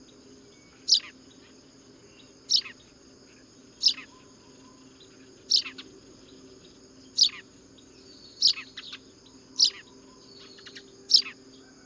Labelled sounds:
Eurasian Tree Sparrow (Passer montanus)
- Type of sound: call